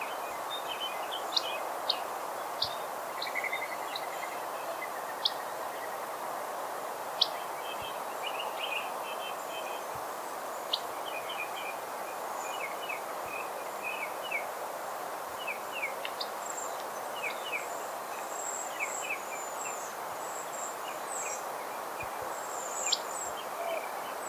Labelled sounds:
American Grey Flycatcher (Empidonax wrightii)
- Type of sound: call
- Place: Davis, Yolo County, California, United States
- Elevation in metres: 10
- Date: 2019-05-03 09:30